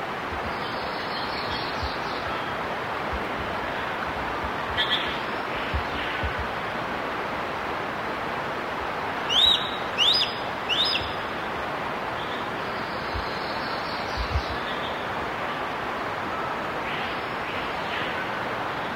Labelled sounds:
White Hawk (Pseudastur albicollis)
- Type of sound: call